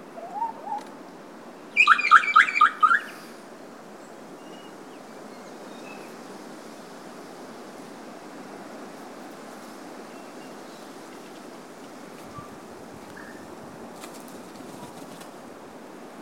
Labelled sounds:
New Zealand Kaka (Nestor meridionalis)